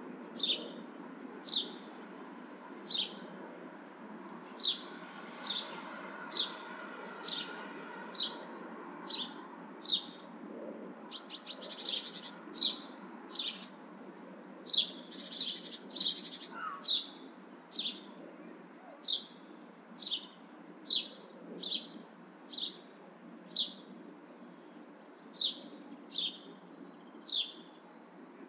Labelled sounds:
House Sparrow (Passer domesticus)
- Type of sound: call